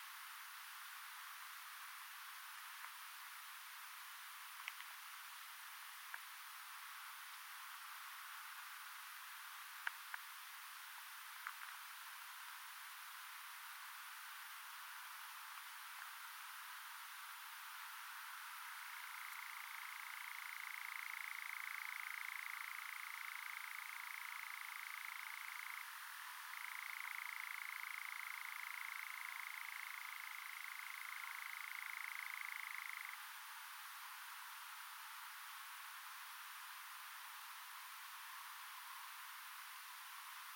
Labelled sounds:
European Nightjar (Caprimulgus europaeus)
- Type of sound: song